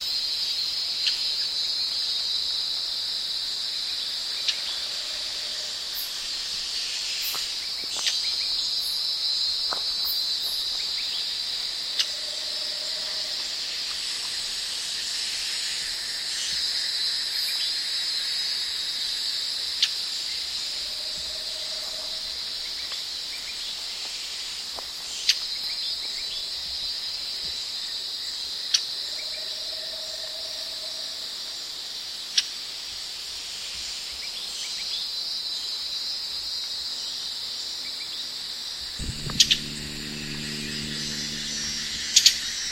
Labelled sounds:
Spectacled Spiderhunter (Arachnothera flavigaster)
- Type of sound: call
- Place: Bukit Wang, Jitra, Kedah, Malaysia
- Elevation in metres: 90
- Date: 2013-09-02 17:00
- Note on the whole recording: soft contact calls as it moved through the understory then the two note call from when it moved up into the canopy. Filtered for bug noise